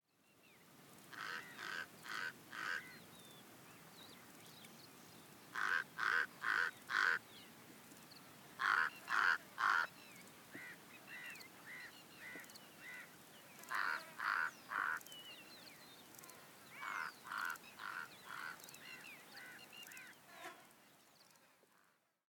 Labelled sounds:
Brown-necked Raven (Corvus ruficollis)
- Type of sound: flight call
- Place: Wamm Farms, Dibba Al Fujairah, Fujairah, United Arab Emirates
- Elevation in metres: 20
- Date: 2021-03-31 09:00